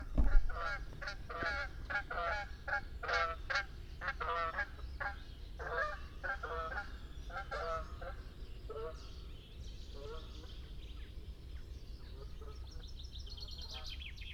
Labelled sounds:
Canada Goose (Branta canadensis)
- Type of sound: call, flight call
- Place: Mendip District, Somerset, England, United Kingdom
- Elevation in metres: 0
- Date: 2017-05-13 08:21
- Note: Canada goose calls ... not filtered ... parabolic ... background noise